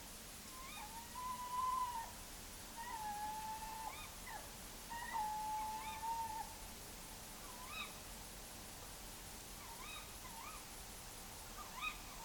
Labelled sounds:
Tawny Owl (Strix aluco)
- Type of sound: call, song
- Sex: female, male
- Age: adult
- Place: Plourhan, Côtes-d'Armor, Bretagne, France
- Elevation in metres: 70
- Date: 2020-07-22 02:30